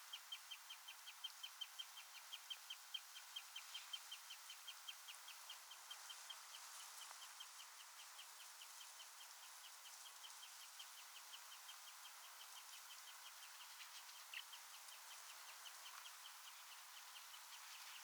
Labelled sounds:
Pectoral Sandpiper (Calidris melanotos)
- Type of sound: call
- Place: Allaikhovsky District, Sakha Republic, Russian Federation
- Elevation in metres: 10
- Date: 2017-07-10 14:00